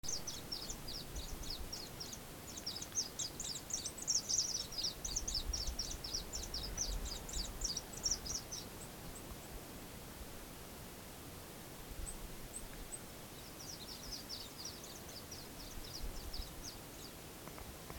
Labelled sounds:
Glossy Flowerpiercer (Diglossa lafresnayii)
- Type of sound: song
- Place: Abriaquí, Antioquia, Colombia
- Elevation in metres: 3400
- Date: 2014-07-14 07:05